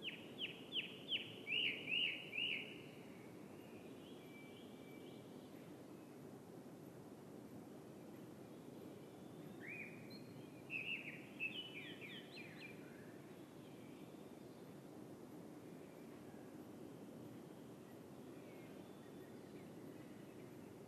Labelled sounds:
Chinese Blackbird (Turdus mandarinus)